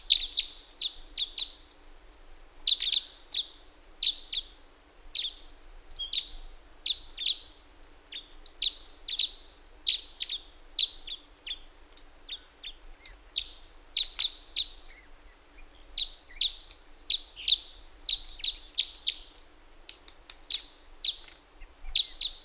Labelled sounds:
Red Crossbill (Loxia curvirostra)